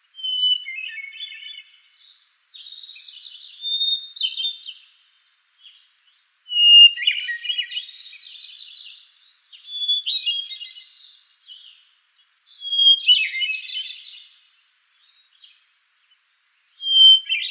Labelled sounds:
Hermit Thrush (Catharus guttatus)
- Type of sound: song